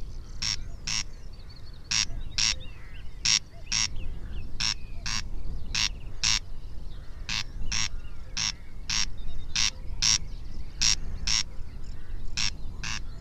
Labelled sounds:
Corn Crake (Crex crex)
- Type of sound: song